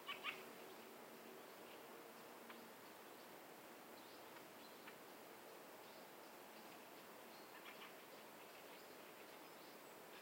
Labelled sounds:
Fieldfare (Turdus pilaris)